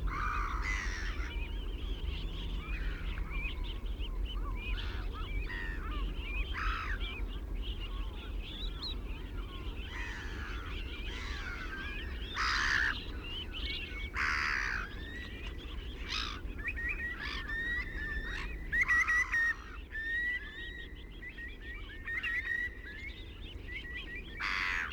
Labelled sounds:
Black-headed Gull (Chroicocephalus ridibundus)
- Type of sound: call